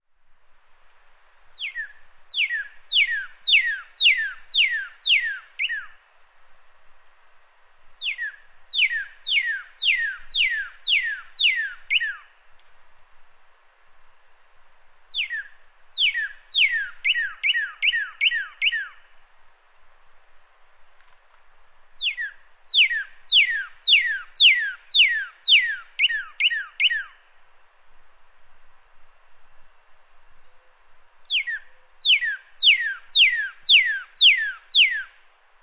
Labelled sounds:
Northern Cardinal (Cardinalis cardinalis)
- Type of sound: song
- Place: Sewanee, Franklin County, Tennessee, United States
- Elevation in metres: 580
- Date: 2008-03-08 17:28
- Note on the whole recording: Singing at sunset from near top of tall tree